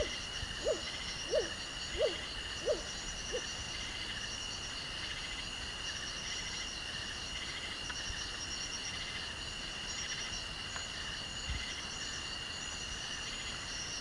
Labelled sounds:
Mottled Owl (Strix virgata)
- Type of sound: song